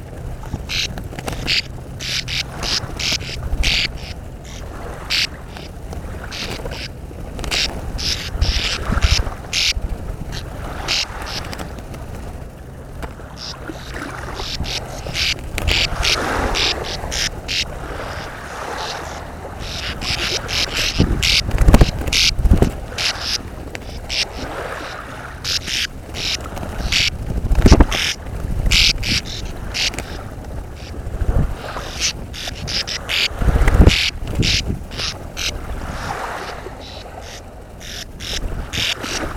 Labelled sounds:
Sand Martin (Riparia riparia)